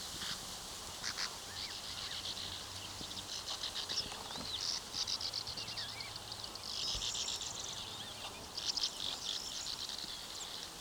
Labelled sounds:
Sand Martin (Riparia riparia)
- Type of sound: flight call
- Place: Aljarafe (near Isla Mayor), Sevilla, Andalucía, Spain
- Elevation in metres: 0
- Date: 2018-05-07 09:00